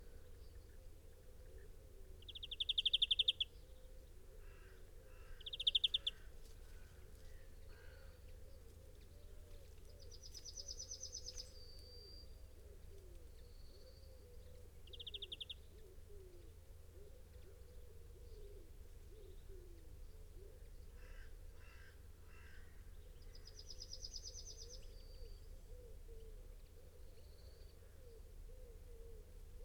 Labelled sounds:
European Greenfinch (Chloris chloris)
- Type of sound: call
- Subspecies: harrisoni
- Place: Ryedale District, (near West Lutton), North Yorkshire, England, United Kingdom
- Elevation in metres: 90
- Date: 2019-08-03 07:08
- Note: Greenfinch call ... not filtered ... parabolic ... background noise